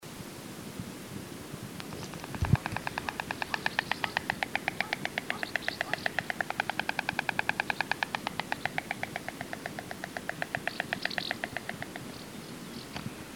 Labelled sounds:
White Stork (Ciconia ciconia)
- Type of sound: bill clapping
- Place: Pogorzelce, Poland
- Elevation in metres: 150
- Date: 1988-07-01
- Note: Ref. tape 2A 126-128